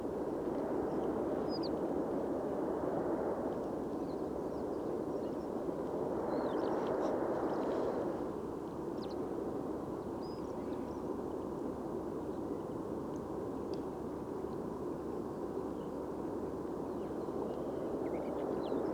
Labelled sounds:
Horned Lark (Eremophila alpestris)
- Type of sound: song
- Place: Saint-Quentin-en-Tourmont, Somme, Picardy, France
- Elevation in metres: 10
- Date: 2018-12-27 09:00